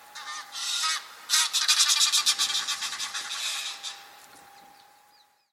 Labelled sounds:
Egyptian Goose (Alopochen aegyptiaca)
- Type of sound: flight call
- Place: Uni Campus Im Neuenheimer Feld, Heidelberg, Germany
- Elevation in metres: 110
- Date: 2021-11-21 10:10